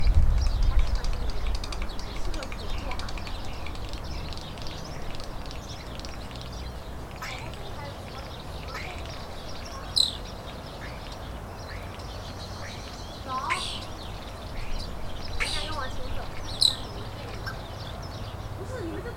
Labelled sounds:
Spotless Starling (Sturnus unicolor)
- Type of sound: song
- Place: Embarcador de l'Albufera (II) (near Valencia), Valencia, Comunidad Valenciana, Spain
- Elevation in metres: 0
- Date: 2022-06-04 15:22